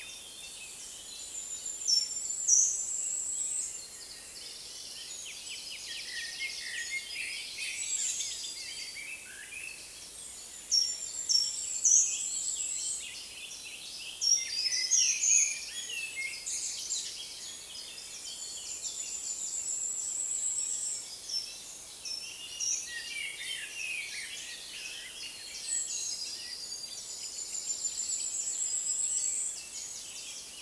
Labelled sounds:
Common Firecrest (Regulus ignicapilla)
- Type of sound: song
- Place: Galez, Hautes-Pyrénées, Occitanie, France
- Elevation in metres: 480
- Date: 2021-05-12 06:30